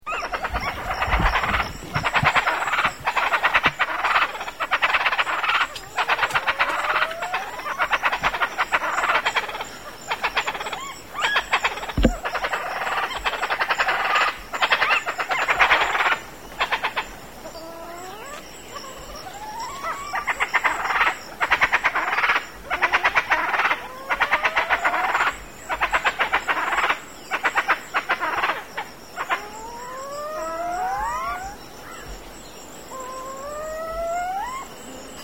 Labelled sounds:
Chaco Chachalaca (Ortalis canicollis)
- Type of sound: call
- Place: Ibasiriri, Izozog, Santa Cruz, Bolivia
- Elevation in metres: 400
- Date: 1995-02-20 7:30